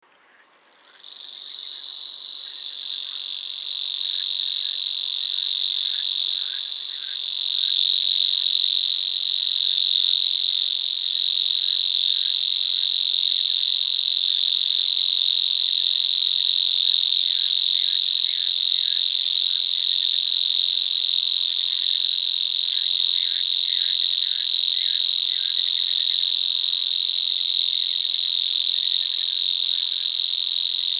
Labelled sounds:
Savi's Warbler (Locustella luscinioides)
- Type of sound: song
- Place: Gentbrugse Meersen (north), Gent, Oost-Vlaanderen, Belgium
- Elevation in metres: 0
- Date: 2019-04-23